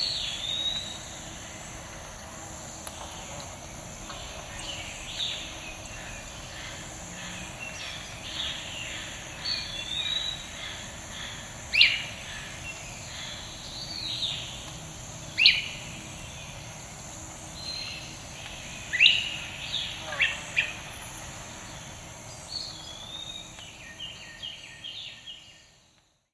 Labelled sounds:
Great Crested Flycatcher (Myiarchus crinitus)